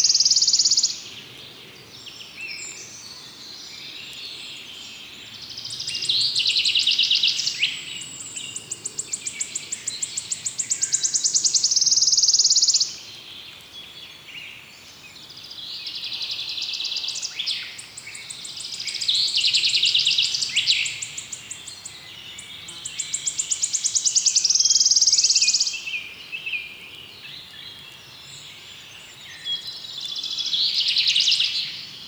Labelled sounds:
Wood Warbler (Phylloscopus sibilatrix)
- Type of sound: song